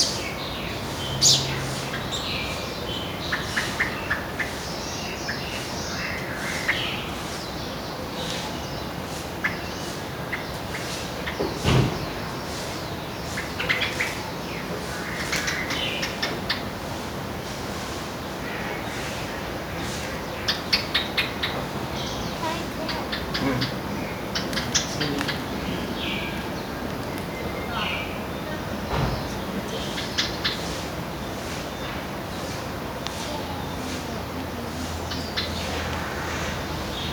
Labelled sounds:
Brown-headed Thrush (Turdus chrysolaus)